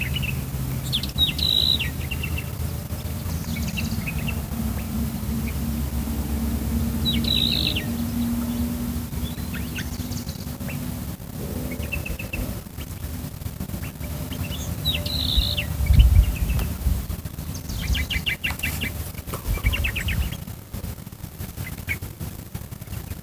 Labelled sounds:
Arabian Golden-winged Grosbeak (Rhynchostruthus percivali)
- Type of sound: song
- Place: Ayn Hamran, Dhofar, Oman
- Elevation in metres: 50
- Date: 2016-02-21 07:54
- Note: Singing male, part of a flock bathing in a small pool